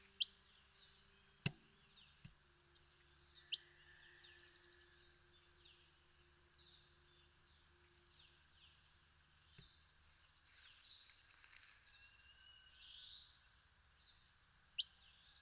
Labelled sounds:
Pine Flycatcher (Empidonax affinis)
- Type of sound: call
- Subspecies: affinis
- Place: Parque las maravillas, Ciudad de México, Mexico
- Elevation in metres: 3000
- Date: 2020-09-12 10:00
- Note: wildtronics mono amplified Tascam Dr05 Audacity normalized -10db aufilter for low noise remotion